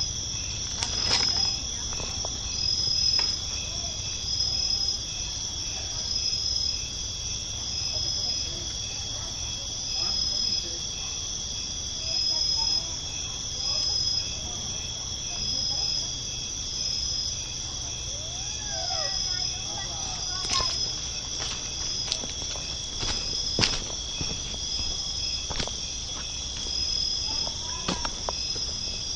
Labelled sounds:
Black-and-white Owl (Strix nigrolineata)
- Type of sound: song